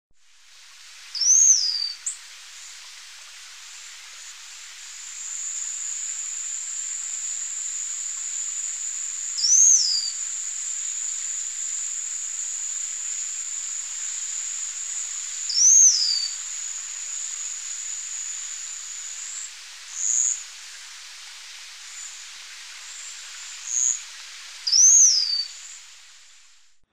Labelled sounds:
Slaty-backed Chat-Tyrant (Ochthoeca cinnamomeiventris)
- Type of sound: song
- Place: Santo Domingo: Chiriboga road at 1800-1900 m, Ecuador
- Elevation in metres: 1825